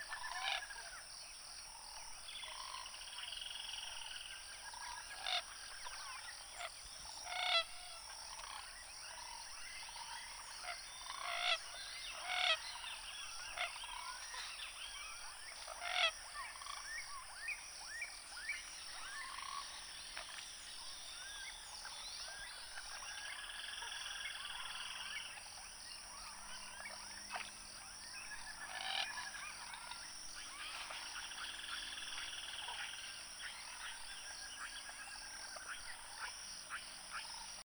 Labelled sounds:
Common Gallinule (Gallinula galeata)
- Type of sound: call